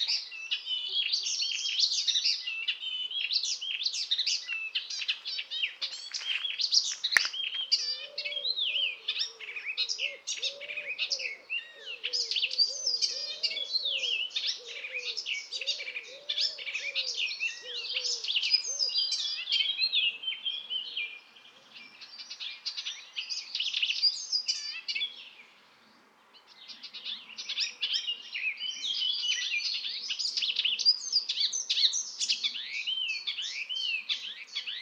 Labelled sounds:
Icterine Warbler (Hippolais icterina)
- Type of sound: song